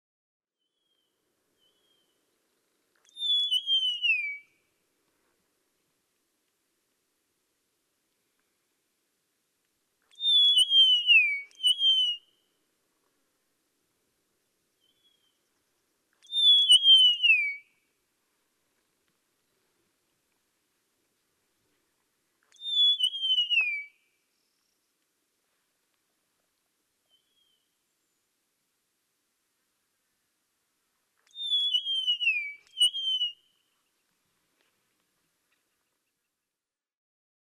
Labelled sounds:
Rosy-patched Bushshrike (Telophorus cruentus)
- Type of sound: song
- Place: Awash National Park, Ethiopia
- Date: 2015-12-05 11:00